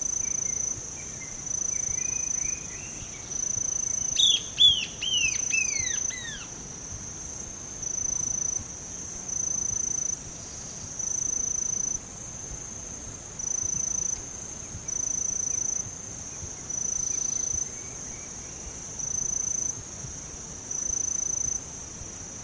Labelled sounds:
Narrow-billed Woodcreeper (Lepidocolaptes angustirostris)